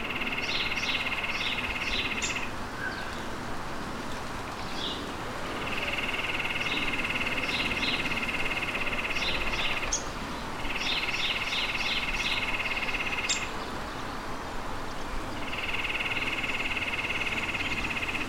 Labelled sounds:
Red-breasted Nuthatch (Sitta canadensis)
- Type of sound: near nest site Recorded on a Marantz PMD661 recorder using a Sennheiser ME66 microphone. playback-used:no